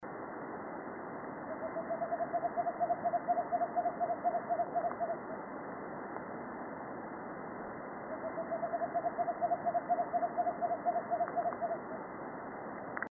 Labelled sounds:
White-throated Screech Owl (Megascops albogularis)
- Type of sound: song
- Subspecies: albogularis
- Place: Camino a las Torres - La Ruidosa, Colombia
- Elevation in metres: 2200
- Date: 2021-01-18 19:30